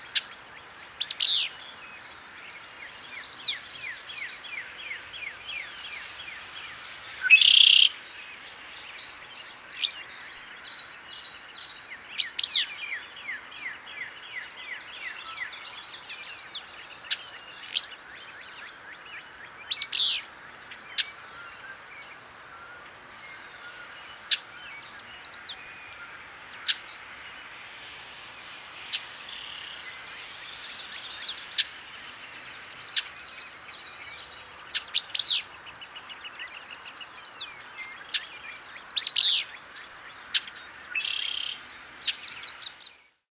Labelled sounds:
Willow Flycatcher (Empidonax traillii)
- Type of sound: song